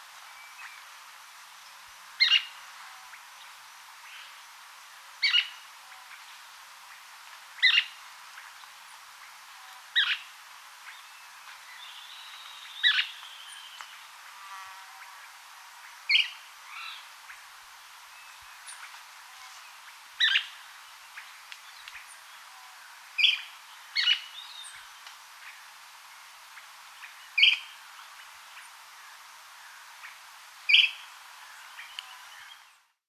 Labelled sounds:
Short-crested Flycatcher (Myiarchus ferox)
- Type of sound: call